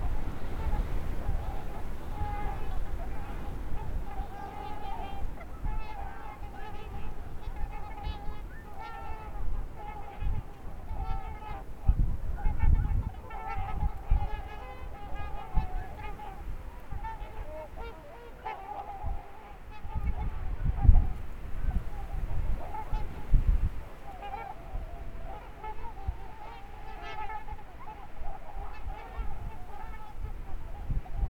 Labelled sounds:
Trumpeter Swan (Cygnus buccinator)
- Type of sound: call